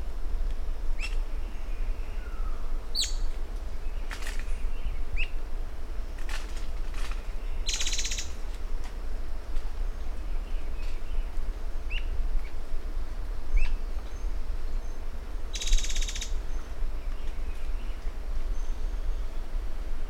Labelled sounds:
Ferruginous Antbird (Drymophila ferruginea)
- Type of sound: call